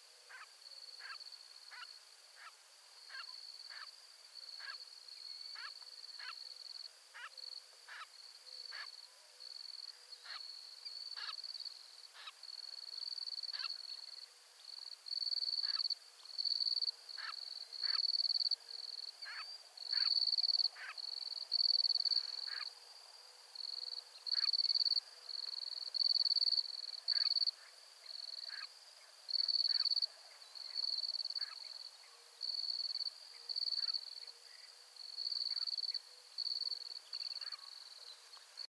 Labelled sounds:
Wilson's Snipe (Gallinago delicata)